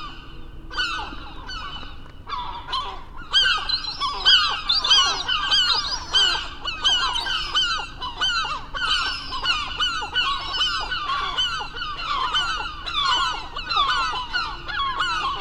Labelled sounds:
European Herring Gull (Larus argentatus)
- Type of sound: call